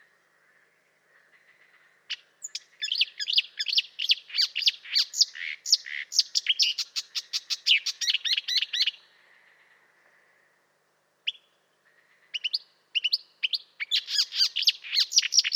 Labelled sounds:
Marsh Warbler (Acrocephalus palustris)
- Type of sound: song